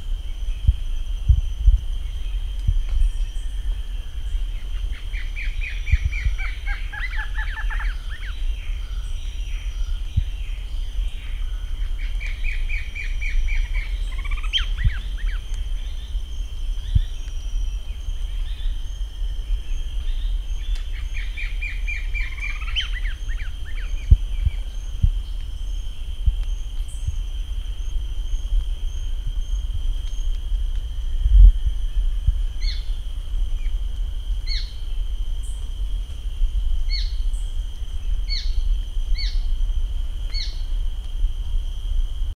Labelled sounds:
Greyish Mourner (Rhytipterna simplex)
- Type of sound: song